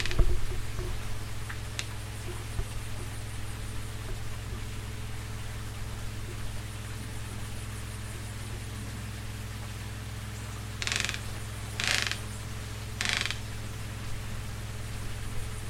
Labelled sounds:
Black-billed Mountain Toucan (Andigena nigrirostris)
- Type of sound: call
- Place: San José de La Montaña, San José de La Montaña, Antioquia, Colombia
- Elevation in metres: 2600
- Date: 2016-08-29 06:30
- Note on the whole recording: A pair was spotted in a isolated tree near to forest edge very close to the town of San Jose de la Montaña. The singing individual (probably the male) did some agressive postures. Recording idstance was 5 meters